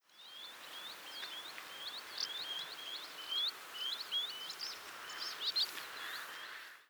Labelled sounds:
Barn Swallow (Hirundo rustica)
- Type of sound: alarm call
- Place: Mustvee, Mustvee Rural Municipality, Jõgeva maakond, Estonia
- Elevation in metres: 40
- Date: 2021-08-22 06:00